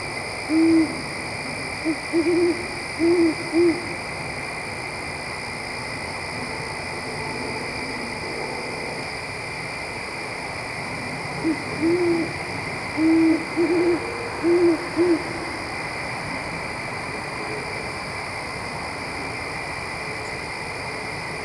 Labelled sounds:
Great Horned Owl (Bubo virginianus)
- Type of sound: call